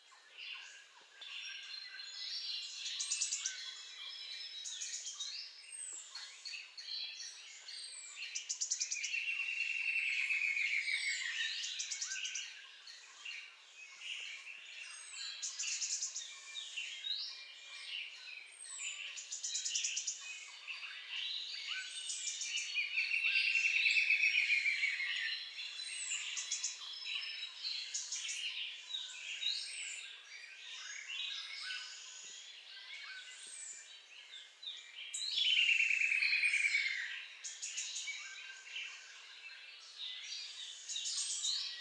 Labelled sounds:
Ivory-billed Woodcreeper (Xiphorhynchus flavigaster)
- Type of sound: song